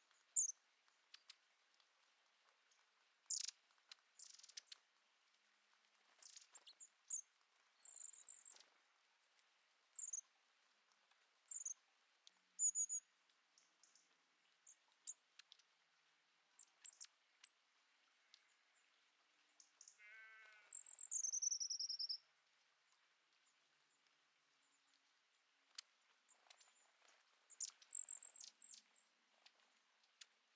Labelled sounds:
Long-tailed Tit (Aegithalos caudatus)